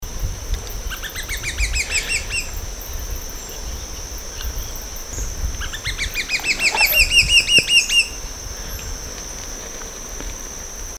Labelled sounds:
Green-backed Becard (Pachyramphus viridis)
- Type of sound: call
- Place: Cordillera, Departamento de Santa Cruz, Bolivia
- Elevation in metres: 850
- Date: 2017-03-23 16:30